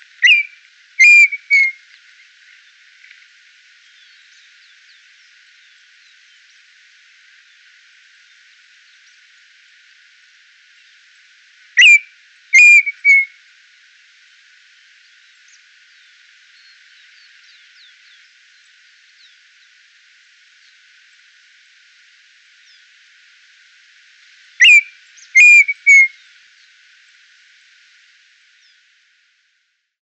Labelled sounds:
Red-winged Tinamou (Rhynchotus rufescens)
- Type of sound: song